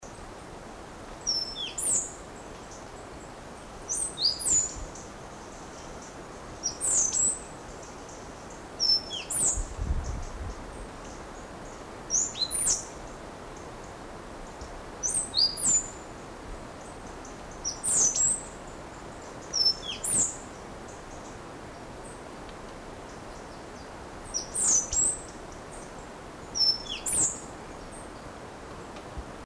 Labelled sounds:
Grey-browed Brushfinch (Arremon assimilis)
- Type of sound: song
- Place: Finca La Selva (Quebrada San Jose), sobre Toche, Cajamarca, Tolima, Colombia
- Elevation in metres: 2600
- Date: 1998-07-18 10:48